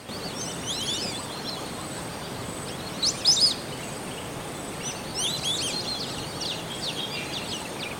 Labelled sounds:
White-faced Whistling Duck (Dendrocygna viduata)
- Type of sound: flight call
- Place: Kataba1 (near Kafountine), Bignona, Ziguinchor Region, Senegal
- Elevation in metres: 0
- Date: 2023-12-12 10:00
- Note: 4 birds calling in flight. +12db